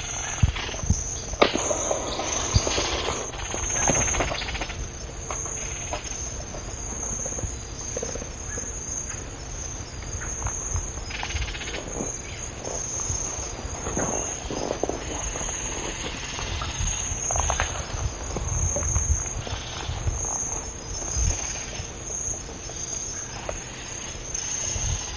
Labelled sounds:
Streak-backed Oriole (Icterus pustulatus)
- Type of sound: call